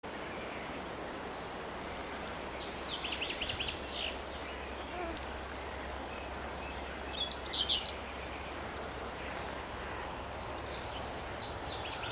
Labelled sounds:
Common Chaffinch (Fringilla coelebs)
- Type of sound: imitation, song
- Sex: male
- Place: Ponomarevka, Sharlyksky District, Orenburgskaya oblast, Russian Federation
- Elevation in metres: 150
- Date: 2014-05-19 15:30